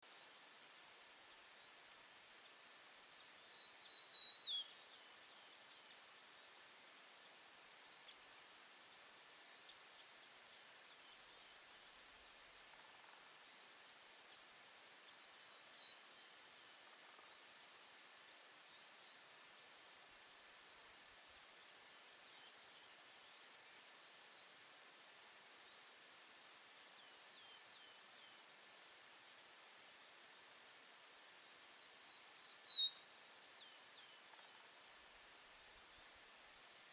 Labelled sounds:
Willow Tit (Poecile montanus)
- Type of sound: song
- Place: Börje sjö, Vänge-Östfora, Sweden
- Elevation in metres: 50
- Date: 2010-03-18 7:00